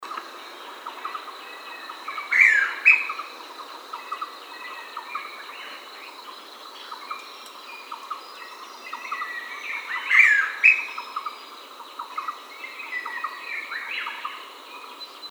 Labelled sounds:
Blue Pitta (Hydrornis cyaneus)
- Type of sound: song
- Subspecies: willoughbyi
- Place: Deo Nui San Pass, Di Linh, Vietnam
- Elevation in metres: 1200
- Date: 2014-03-14 07:02